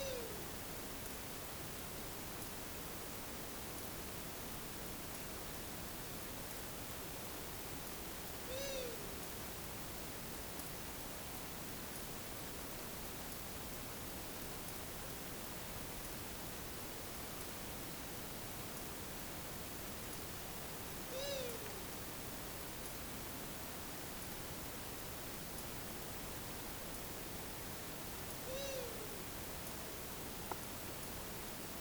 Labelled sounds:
Long-eared Owl (Asio otus)
- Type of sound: song